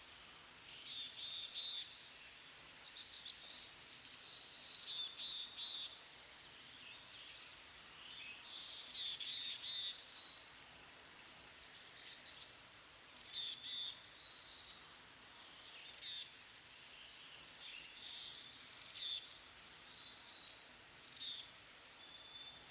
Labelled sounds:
Brown Creeper (Certhia americana)
- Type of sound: song